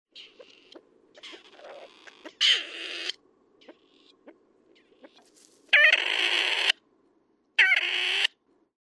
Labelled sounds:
Grey Partridge (Perdix perdix)
- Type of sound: call, song
- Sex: female
- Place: Powiat łowicki, województwo łódzkie, Poland
- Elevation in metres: 80
- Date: 2019-05-23 20:00
- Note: female - probably, the sound of feathers